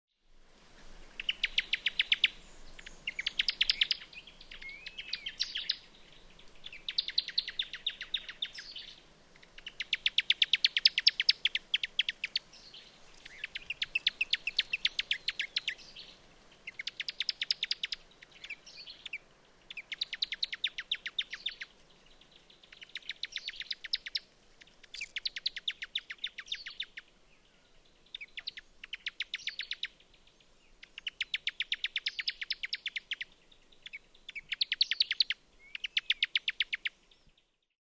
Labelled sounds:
Common Newtonia (Newtonia brunneicauda)
- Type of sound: song
- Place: Ankarafantsika NP, Mahajanga, Madagascar
- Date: 2012-10-10 10:00